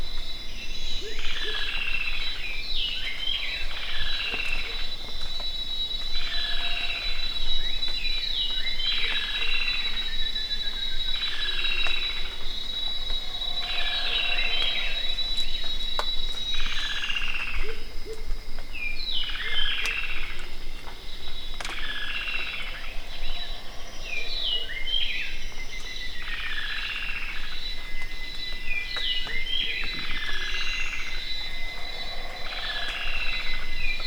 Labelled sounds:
Buff-throated Foliage-gleaner (Automolus ochrolaemus)
- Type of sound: song
- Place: Pooks Hill Lodge (near Springfield), Cayo District, Belize
- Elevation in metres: 90
- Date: 2023-04-21 05:19